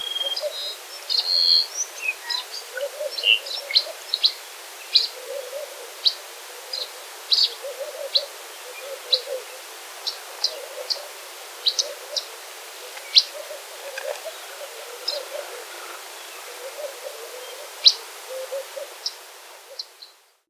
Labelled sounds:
Green-winged Pytilia (Pytilia melba)
- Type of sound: call
- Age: adult
- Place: City of Matlosana (near Klerksdorp), Southern DC, North West, South Africa
- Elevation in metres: 1400
- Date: 2021-04-06 15:30
- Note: Calling from well wooded thorn trees